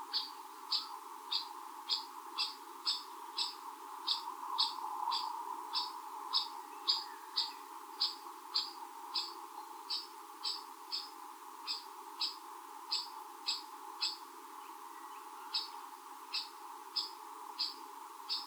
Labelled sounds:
Great Spotted Woodpecker (Dendrocopos major)
- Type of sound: alarm call